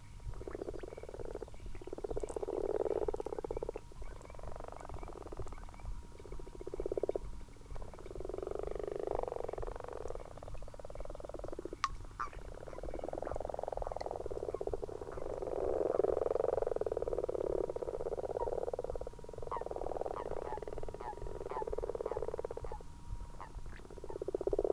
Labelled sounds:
Common Frog (Rana temporaria)
- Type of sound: advertisement call